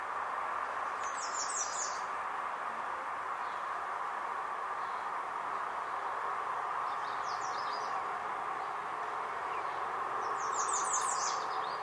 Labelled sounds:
American Redstart (Setophaga ruticilla)
- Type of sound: call, song
- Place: Yard, Croton, New York, United States
- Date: 2014-05-13 15:13